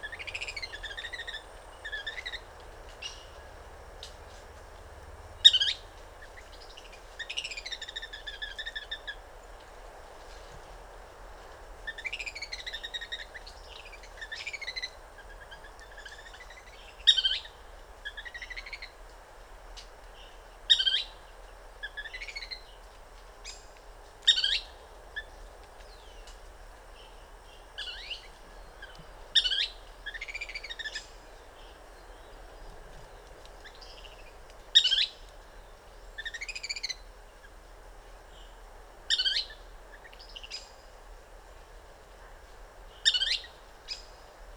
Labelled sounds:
Thick-billed Kingbird (Tyrannus crassirostris)
- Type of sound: call